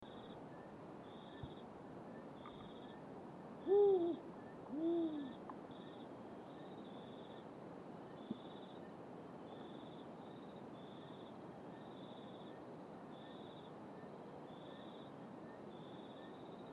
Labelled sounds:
Spotted Eagle-Owl (Bubo africanus)
- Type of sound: song
- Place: Aloe Canyons area, Swellendam Local Municipality, Overberg District Municipality, Western Cape, South Africa
- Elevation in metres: 90
- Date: 2019-11-19 00:35